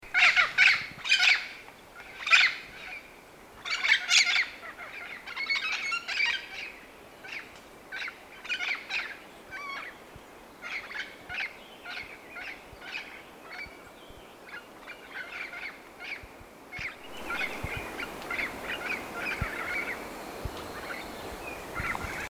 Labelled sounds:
Scaly-naped Amazon (Amazona mercenarius)
- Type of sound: flight call
- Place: El Jardin, Peru
- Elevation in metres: 2900
- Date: 2016-10-03 16:00